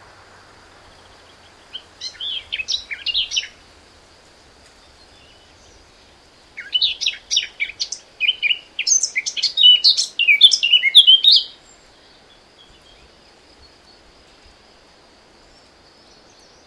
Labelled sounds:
Eurasian Blackcap (Sylvia atricapilla)
- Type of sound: song